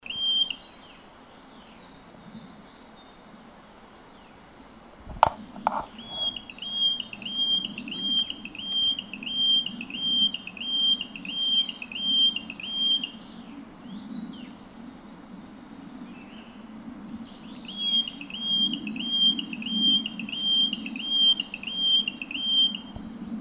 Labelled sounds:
Taiwan Bush Warbler (Locustella alishanensis)
- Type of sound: song
- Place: Dasyeushan Forest Reserve, Taiwan
- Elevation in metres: 1900
- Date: 2009-04-24 07:00